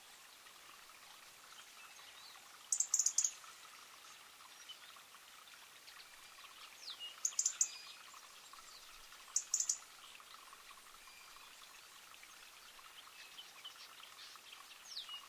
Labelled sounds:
European Robin (Erithacus rubecula)
- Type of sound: call